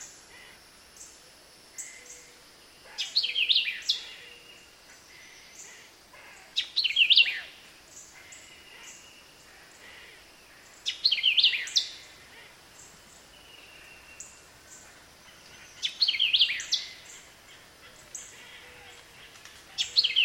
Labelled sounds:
White-eyed Vireo (Vireo griseus)
- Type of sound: song
- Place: Townsend, McIntosh, Georgia, United States
- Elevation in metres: 9
- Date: 2013-06-04 10:30
- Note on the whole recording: Boosted amplification to -6.0. Bird found in scrubby habitat about 2 meters near a natural pond on Harris Neck National Wildlife Refuge